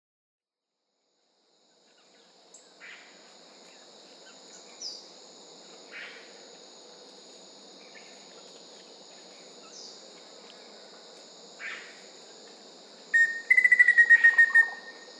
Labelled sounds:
Black-faced Antthrush (Formicarius analis)
- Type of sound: song
- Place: Parauapebas, Parauapebas, Pará, Brazil
- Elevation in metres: 700
- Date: 2015-07-17 18:30